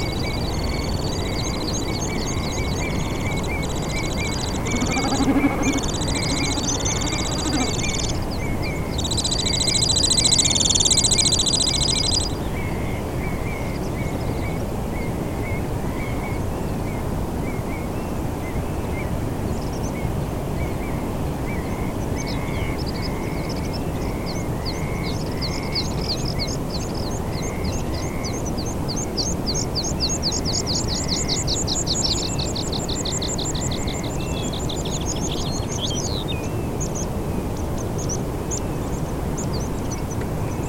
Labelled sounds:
Temminck's Stint (Calidris temminckii)
- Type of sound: song